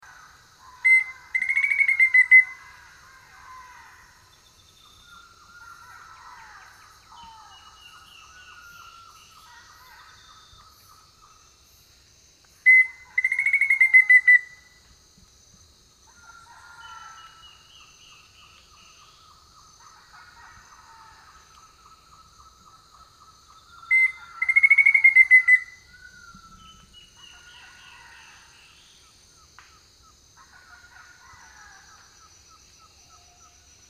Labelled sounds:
Black-faced Antthrush (Formicarius analis)
- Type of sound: song
- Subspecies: zamorae
- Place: Yasuní Research Station, Parque Nacional Yasuní, Orellana, Ecuador
- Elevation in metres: 250
- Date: 2010-08-22 10:00